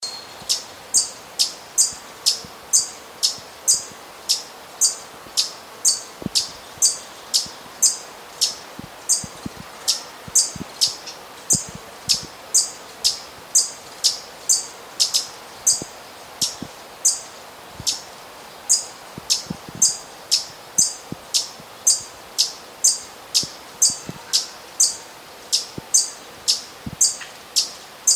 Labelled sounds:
Mexican Violetear (Colibri thalassinus)
- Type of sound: call
- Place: Parque Nacional La Tigra (Jutiapa Centro de Visitantes), Francisco Morazan, Honduras
- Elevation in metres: 1900
- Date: 2014-02-07 12:00